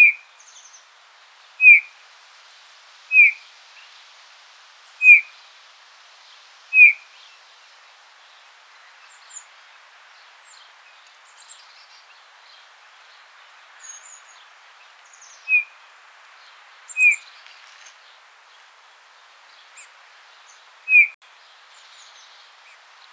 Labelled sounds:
Eurasian Bullfinch (Pyrrhula pyrrhula)